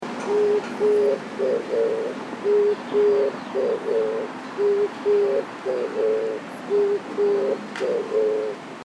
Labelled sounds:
Oriental Turtle Dove (Streptopelia orientalis)
- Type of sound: call
- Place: Neihu District, Taipei City, Taiwan
- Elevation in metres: 30
- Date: 2017-01-12 13:24